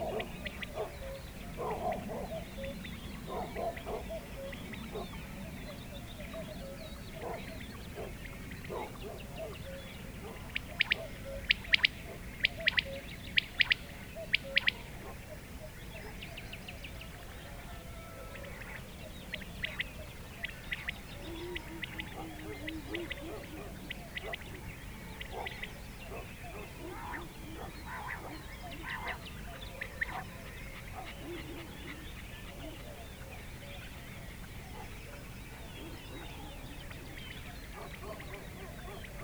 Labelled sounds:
Common Quail (Coturnix coturnix)
- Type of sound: song